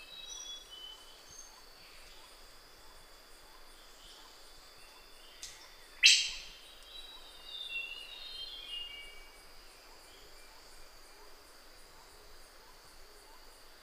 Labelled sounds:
Lesser Melampitta (Melampitta lugubris)
- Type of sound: call